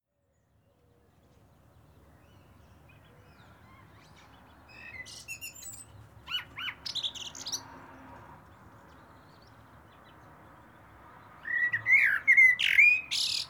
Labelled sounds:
Common Blackbird (Turdus merula)
- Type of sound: song
- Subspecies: merula
- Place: Hochdorf / Enz, Baden-Württemberg, Germany
- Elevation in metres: 360
- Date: 2022-03-20 09:11